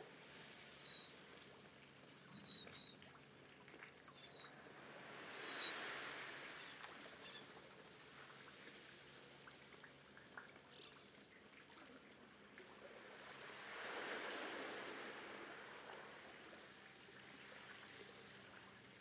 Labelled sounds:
Black Guillemot (Cepphus grylle)